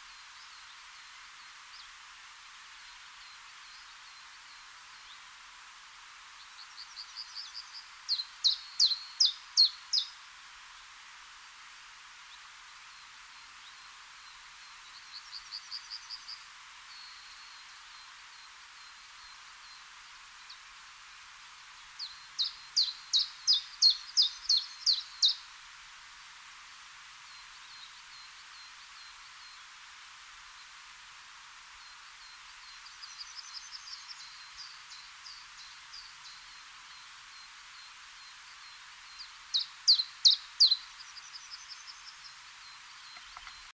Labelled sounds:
Common Chiffchaff (Phylloscopus collybita)
- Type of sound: song